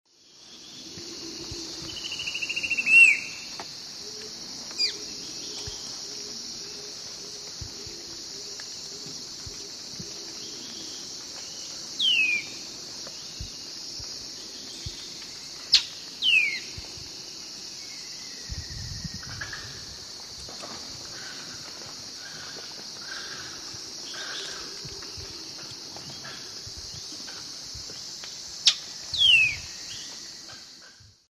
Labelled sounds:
Spot-winged Antshrike (Pygiptila stellaris)
- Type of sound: call, song
- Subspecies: maculipennis
- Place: Sucumbíos: 'Sacha Lodge', n bank Río Napo, Ecuador
- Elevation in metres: 220
- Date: 2003-04-10 08:00